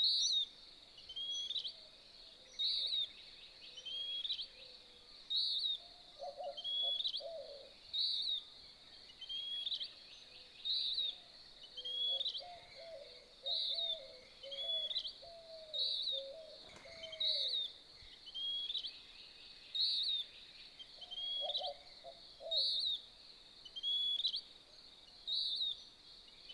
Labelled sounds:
Western Wood Pewee (Contopus sordidulus)
- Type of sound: dawn song